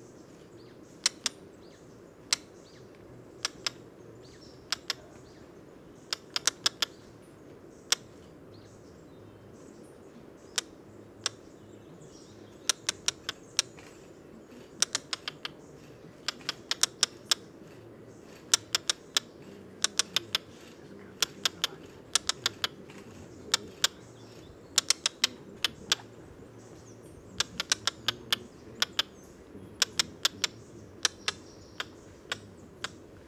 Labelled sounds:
Toucan Barbet (Semnornis ramphastinus)
- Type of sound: bill snaps